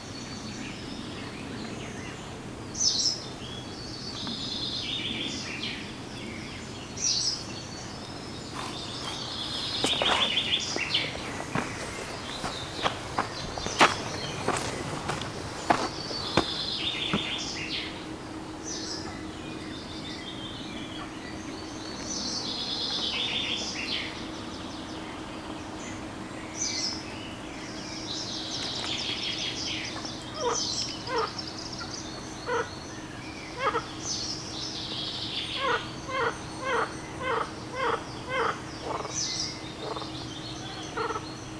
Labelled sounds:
Greenish Warbler (Phylloscopus trochiloides)
- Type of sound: call